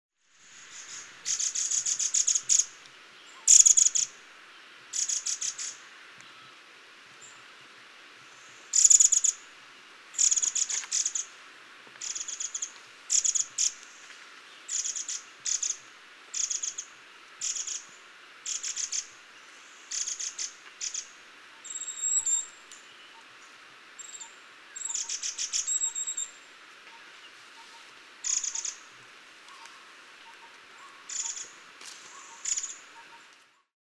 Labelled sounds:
Beautiful Sibia (Heterophasia pulchella)